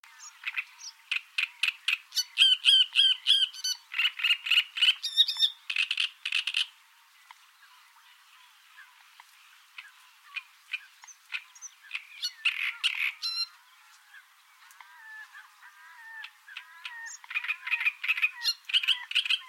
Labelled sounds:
Great Reed Warbler (Acrocephalus arundinaceus)
- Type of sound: song
- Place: Chablais de Cudrefin, VD, Switzerland
- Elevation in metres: 420
- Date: 2014-06-03 10:00
- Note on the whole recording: same bird as XC180809